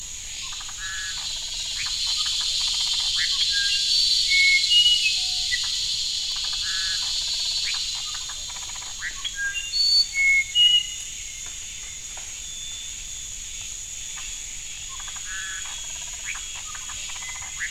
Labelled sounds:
Musician Wren (Cyphorhinus arada)
- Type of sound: song
- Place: Rio Cristalino Jungle Lodge, Mato Grosso, Brazil
- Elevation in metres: 200
- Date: 2005-07-26 10:30